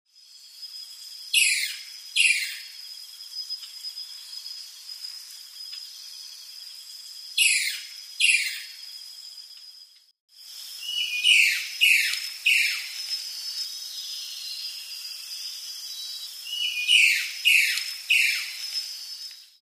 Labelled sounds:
Cocoa Woodcreeper (Xiphorhynchus susurrans)
- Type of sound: call
- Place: Rancho Naturalista, Costa Rica
- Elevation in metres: 950
- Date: 2016-09-21 06:30
- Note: High-pass filter used. Recorded at the moth light; forested habitat. In both samples, bird only called once, so single call was looped. Identification based on recordings on Bret Whitney's "Voices of Costa Rican Birds: the Caribbean Slope", but other sources had no matching vocalizations